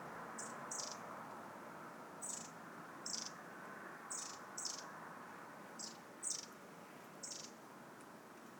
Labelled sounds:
Long-tailed Tit (Aegithalos caudatus)
- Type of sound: alarm call
- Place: Church Road, Whitchurch, Cardiff, Wales, United Kingdom
- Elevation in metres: 30
- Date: 2016-05-08 15:45
- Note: Alarm calls from a small group of birds in response to two magpies in close proximity. The recording was made using the ChirpOMatic iPhone app